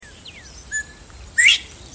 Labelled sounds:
Northern Bobwhite (Colinus virginianus)
- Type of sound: song
- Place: General Bravo, Nuevo León, Mexico
- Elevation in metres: 260
- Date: 2017-05-12 10:34